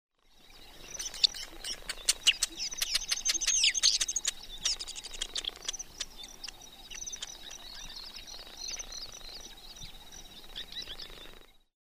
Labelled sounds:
Fox's Weaver (Ploceus spekeoides)